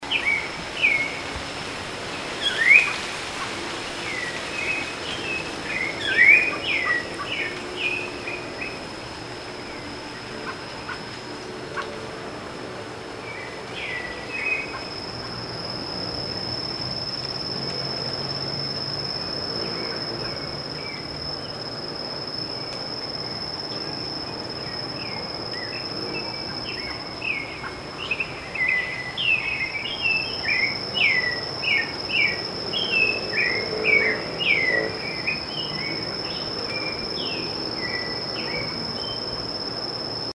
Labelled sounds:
Clay-colored Thrush (Turdus grayi)
- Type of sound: call, song
- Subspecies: casius
- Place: Hotel Bougainvillea, San Jose, Costa Rica
- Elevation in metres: 1500
- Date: 2012-06-28